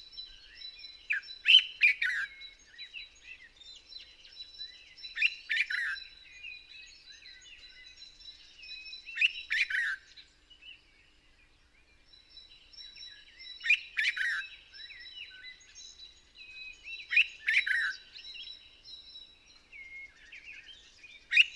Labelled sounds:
White-spectacled Bulbul (Pycnonotus xanthopygos)
- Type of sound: song